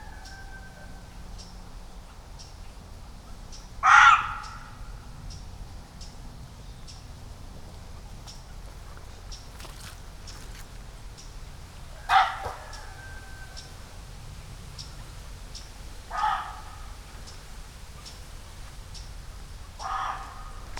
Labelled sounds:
Plain Flowerpecker (Dicaeum minullum)
- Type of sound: call